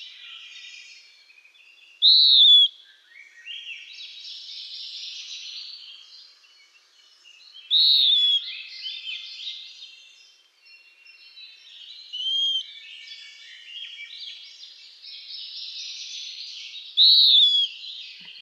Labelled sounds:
Western Wood Pewee (Contopus sordidulus)
- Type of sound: call